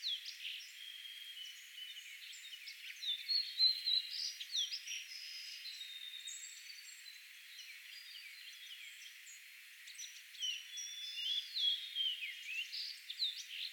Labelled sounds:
Red Fox Sparrow (Passerella iliaca)
- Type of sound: song